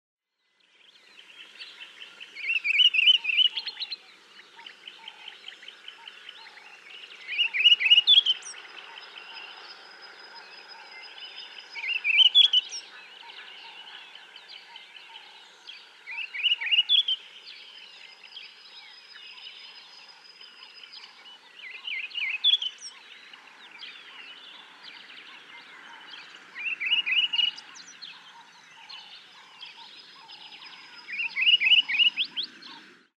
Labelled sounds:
Olive Thrush (Turdus olivaceus)
- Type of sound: song
- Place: South of Swellendam, Western Cape, South Africa
- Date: 2017-09-27 08:00